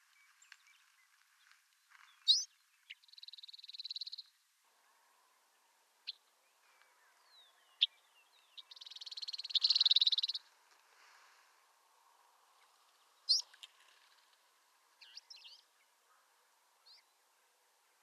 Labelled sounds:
Western Meadowlark (Sturnella neglecta)